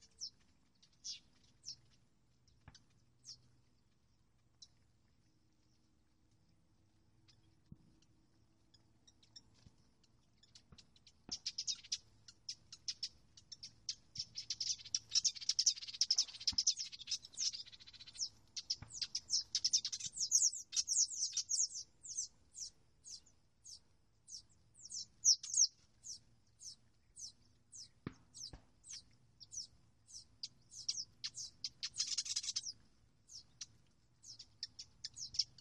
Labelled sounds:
Black-headed Weaver (Ploceus melanocephalus)